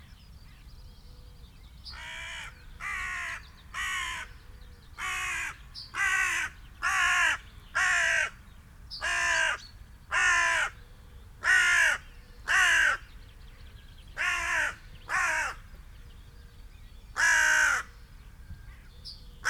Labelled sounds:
Carrion Crow (Corvus corone)
- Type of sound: call, flight call
- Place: Ryedale District (near Helperthorpe), North Yorkshire, England, United Kingdom
- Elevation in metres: 80
- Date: 2016-04-03 07:32
- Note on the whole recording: Carrion crow calls ... not filtered ...open lavaliers clipped to bush ... background noise ... time edited